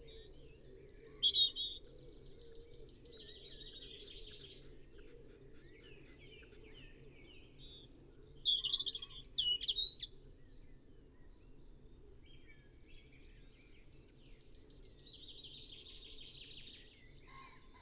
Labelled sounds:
European Robin (Erithacus rubecula)
- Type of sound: song